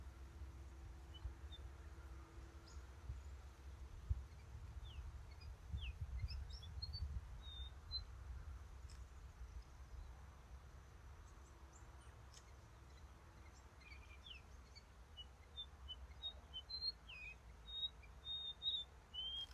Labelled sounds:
Western Gerygone (Gerygone fusca)
- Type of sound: song, traffic, DSLR shutter
- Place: Kalgan River Caravan Park and Chalets (near Kalgan), City of Albany, Western Australia, Australia
- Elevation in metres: 10
- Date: 2024-01-25 08:00